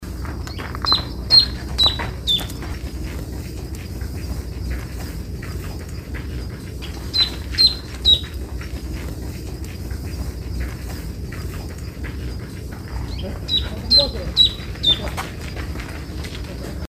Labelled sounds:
Freckle-breasted Thornbird (Phacellodomus striaticollis)
- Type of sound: song
- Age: adult
- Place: Costanera Sur Ecological Reserve, Buenos Aires, Argentina
- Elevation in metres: 10
- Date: 2022-05-14 12:00